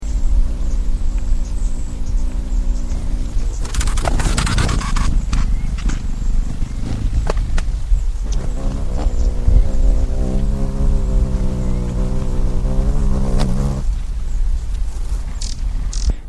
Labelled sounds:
Slender-tailed Woodstar (Microstilbon burmeisteri)
- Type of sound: Wing sound
- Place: At tree line on ne. slope Cerro Campamentito, Chuquisaca, Bolivia
- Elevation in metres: 2600
- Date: 1992-03-23 15:00
- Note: A female. At the end chased by another hummer, and then perches on a very thin twig. Possibly the calls at the end were also made by this bird